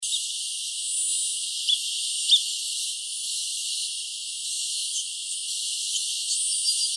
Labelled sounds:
Blue Swallow (Hirundo atrocaerulea)
- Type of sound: flight call
- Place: Chelinda Camp, Nyika National Park, Malawi
- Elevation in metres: 2300
- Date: 2017-12-01 09:00